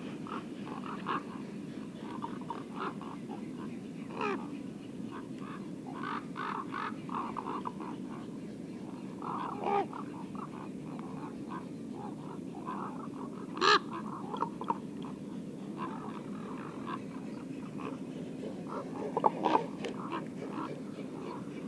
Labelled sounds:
Northern Raven (Corvus corax)